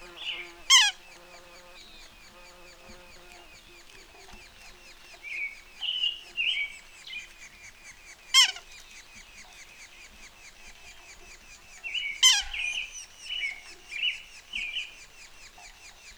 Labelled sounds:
Red-naped Sapsucker (Sphyrapicus nuchalis)
- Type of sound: call